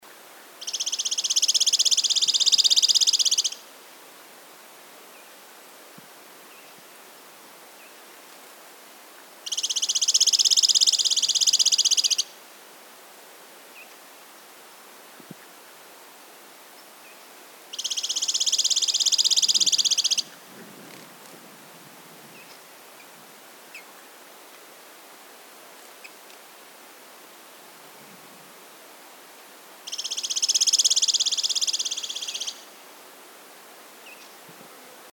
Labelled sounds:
Cipo Canastero (Asthenes luizae)
- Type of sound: song
- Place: Serra do Cipó, MG, Brazil
- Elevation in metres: 1260
- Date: 2009-08-21 06:51
- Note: Photo of the same bird: